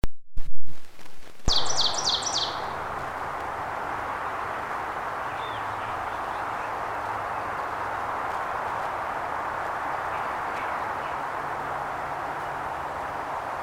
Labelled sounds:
Ovenbird (Seiurus aurocapilla)
- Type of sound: song
- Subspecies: aurocapilla
- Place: 535 River Road, Willington, Tolland County, Connecticut, United States
- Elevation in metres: 120
- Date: 2017-04-30 09:00
- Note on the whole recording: Natural sound, long pauses between songs (which is typical of the species)